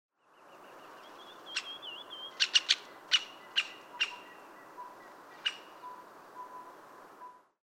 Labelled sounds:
Himalayan Woodpecker (Dendrocopos himalayensis)